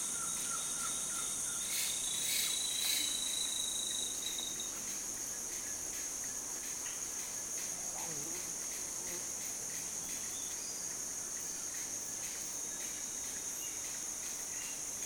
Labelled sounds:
Rufous-necked Puffbird (Malacoptila rufa)